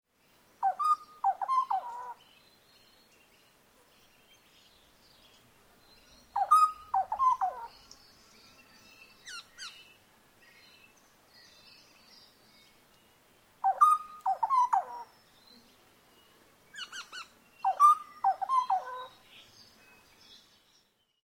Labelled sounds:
Grey Butcherbird (Cracticus torquatus)
- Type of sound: song
- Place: Capertee Valley, NSW, Australia
- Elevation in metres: 360
- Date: 2000-01-31 12:30
- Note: one bird repeated this song phrase many times